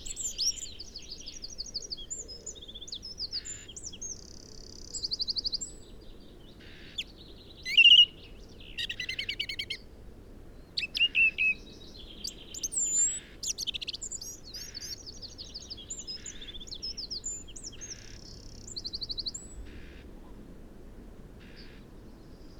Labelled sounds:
Song Thrush (Turdus philomelos)
- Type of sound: song